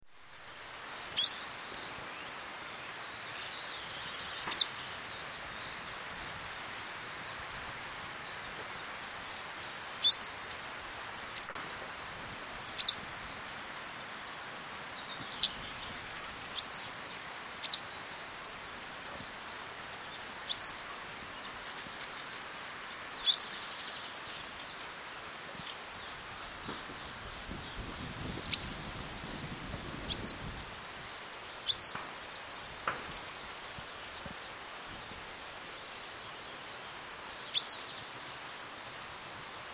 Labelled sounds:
Western Yellow Wagtail (Motacilla flava)
- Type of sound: alarm call
- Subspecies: flava
- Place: Kąty, Mazowieckie, Poland
- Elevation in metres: 100
- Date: 2009-06-13 06:37
- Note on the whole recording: bacground noise of scare away propane gun